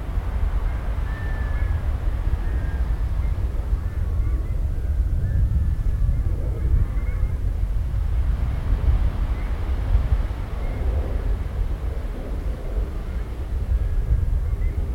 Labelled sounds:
Black Scoter (Melanitta americana)
- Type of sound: song